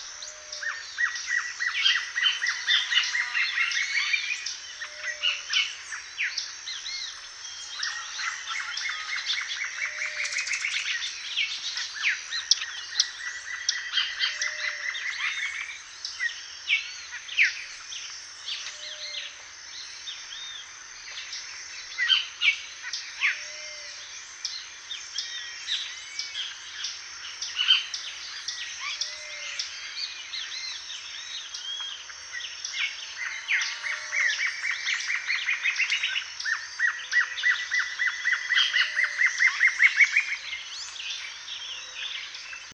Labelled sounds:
Black-crested Antshrike (Sakesphorus canadensis)
- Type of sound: song